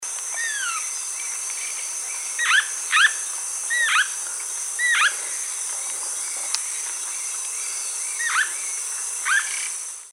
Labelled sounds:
Bluish-slate Antshrike (Thamnomanes schistogynus)
- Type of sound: call
- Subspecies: schistogynus
- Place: Reserva Extrativista Alto Juruá. Lago Ceará, Brazil
- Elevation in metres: 225
- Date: 1999-09-23 11:08
- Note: Transitional forest. Two different calls